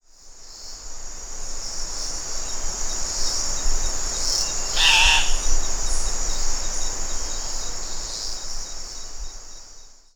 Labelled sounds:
Andean Cock-of-the-rock (Rupicola peruvianus)
- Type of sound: call
- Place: Montezuma Peak Road, Pueblo Rico, Risaralda, W Andes - Tatama National Park, Colombia
- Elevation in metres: 1300